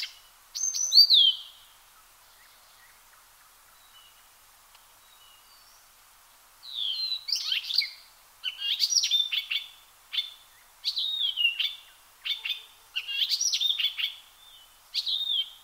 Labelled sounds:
Blyth's Reed Warbler (Acrocephalus dumetorum)